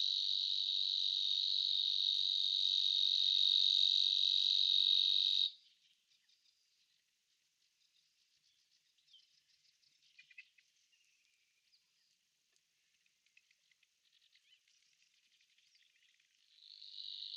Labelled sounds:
Savi's Warbler (Locustella luscinioides)
- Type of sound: song